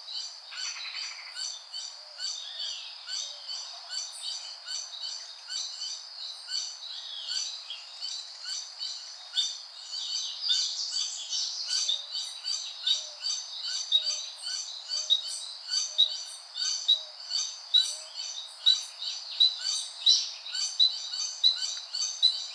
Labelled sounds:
Green Hermit (Phaethornis guy)
- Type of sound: song